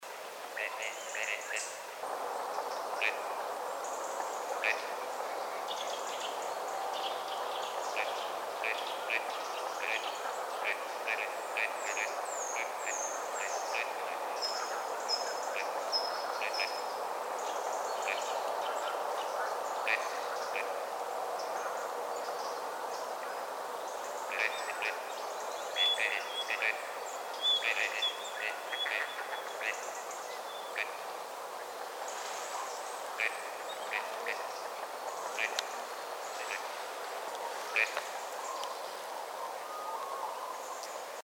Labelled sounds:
Gadwall (Mareca strepera)
- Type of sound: call, duet
- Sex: female, male
- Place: Ruda Żmigrodzka, Stawy Milickie, Lower Silesian Voivodeship, Poland
- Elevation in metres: 90
- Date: 2022-10-31 13:30
- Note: flock ca 100 bird